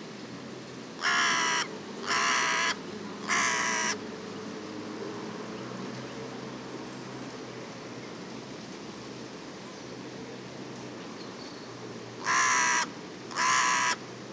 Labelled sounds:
Carrion Crow (Corvus corone)
- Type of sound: call